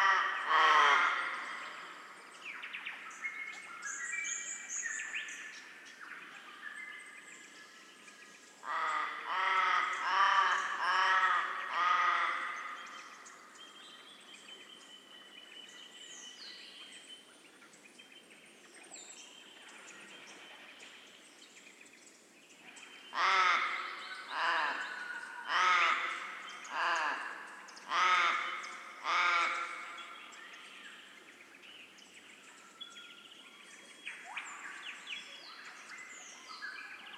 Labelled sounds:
Forest Raven (Corvus tasmanicus)
- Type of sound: call